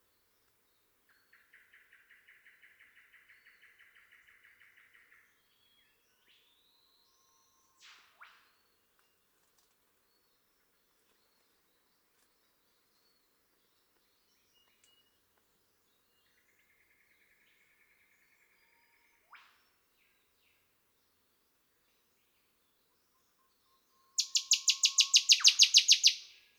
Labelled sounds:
Rufous Scrubbird (Atrichornis rufescens)
- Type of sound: song